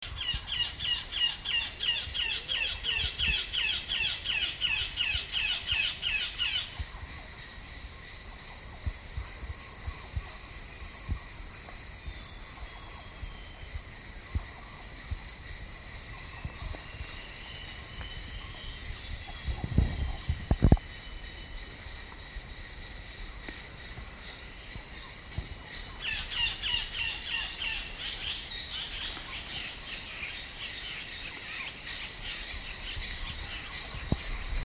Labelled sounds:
Admiralty Cicadabird (Edolisoma admiralitatis)
- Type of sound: call
- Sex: male
- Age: adult
- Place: Lelemadih/Bupichupeu LLG (near Lorengau), Manus District, Manus Province, Papua New Guinea
- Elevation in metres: 130
- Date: 1999-04-01 08:30
- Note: Calling well, and very different to Common Cicadabird, good to see this complex being broken up